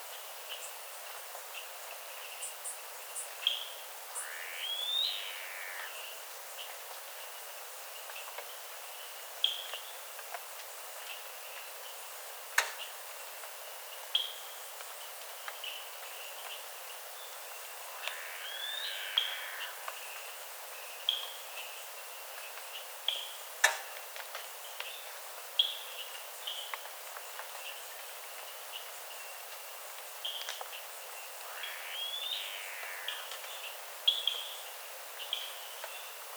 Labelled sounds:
Swallow-tailed Nightjar (Uropsalis segmentata)
- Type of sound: song